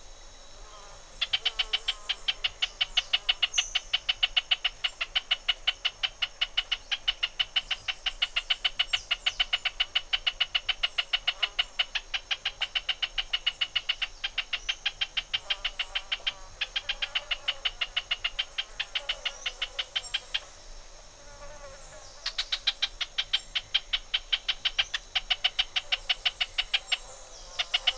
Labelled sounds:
Pinto's Spinetail (Synallaxis infuscata)
- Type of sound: song